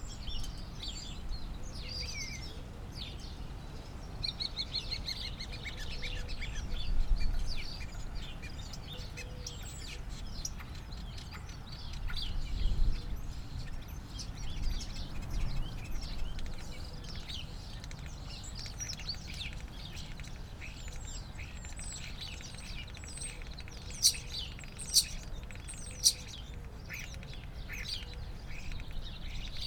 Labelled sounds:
Common Starling (Sturnus vulgaris)